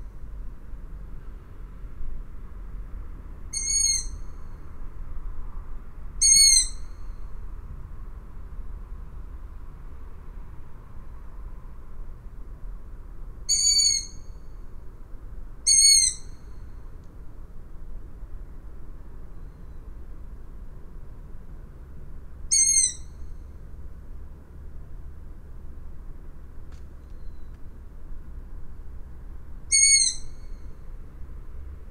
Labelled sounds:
Long-eared Owl (Asio otus)
- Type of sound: begging call